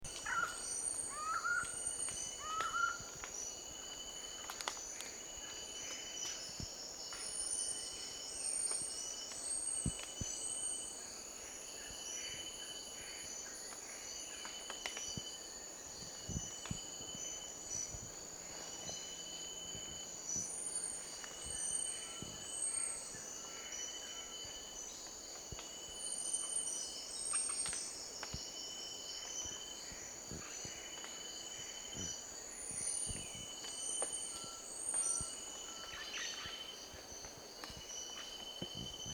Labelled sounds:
Collared Puffbird (Bucco capensis)
- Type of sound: song
- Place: Cristalino Jungle Lodge, MT, Brazil
- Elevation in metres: 260
- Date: 2013-09-16 06:00